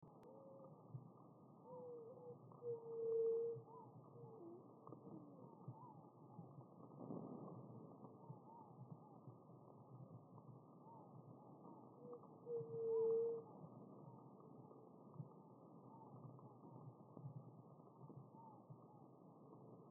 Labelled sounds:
White-tipped Dove (Leptotila verreauxi)
- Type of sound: song
- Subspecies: angelica
- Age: adult
- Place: Rancho Tierra Colorada, Mexico
- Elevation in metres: 800
- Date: 2021-09-21 08:00